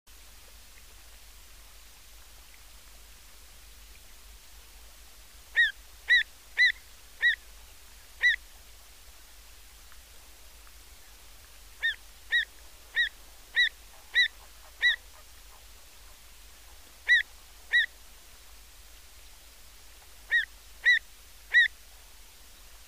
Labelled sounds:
Pied Avocet (Recurvirostra avosetta)
- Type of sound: call
- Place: salinas de bonanza, sanlúcar de barrameda, cádiz, andalucía, Spain
- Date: 2016-08-07
- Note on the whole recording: Grabación tomada con audiotrampeo en un cristalizador de salinas